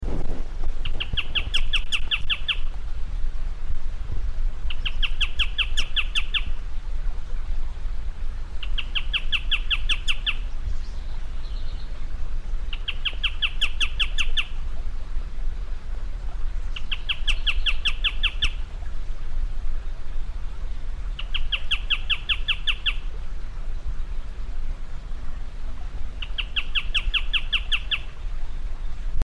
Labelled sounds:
Ochre-flanked Tapaculo (Eugralla paradoxa)
- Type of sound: song
- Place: Chiloe Island NP, Los Lagos, Chile
- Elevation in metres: 10
- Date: 2004-12-06 7:00